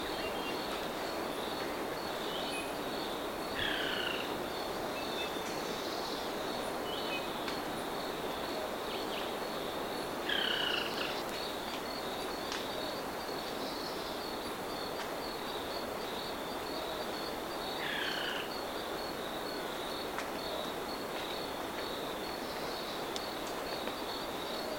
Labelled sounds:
Collared Trogon (Trogon collaris)
- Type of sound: song
- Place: Parque Regional Barbas-Bremen, Filandia, Quindio. Sector Barbas, Colombia
- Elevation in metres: 1800
- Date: 2009-06-19 07:50
- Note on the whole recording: Ref: PNR Barbas 004A 1514. Bosque montano bajo. Vocalización Natural. Grabaciones realizadas junto con Pedro Jose Cardona Camacho